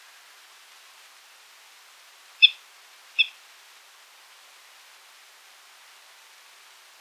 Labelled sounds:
Common Moorhen (Gallinula chloropus)
- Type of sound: aberrant, nocturnal flight call
- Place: Arnhem, Arnhem, Gelderland, Netherlands
- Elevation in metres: 10
- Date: 2019-09-17 02:43